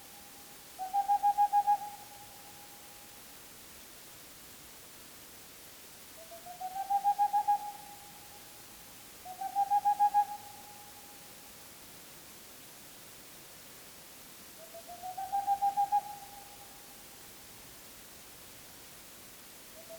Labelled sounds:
Boreal Owl (Aegolius funereus)
- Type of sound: song